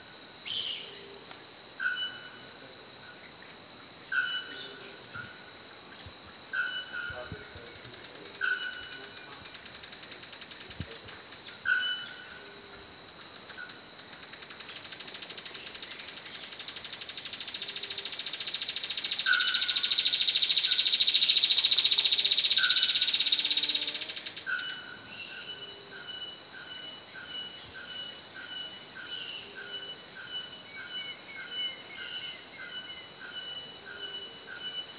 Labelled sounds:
Olivaceous Woodcreeper (Sittasomus griseicapillus)
- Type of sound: ratle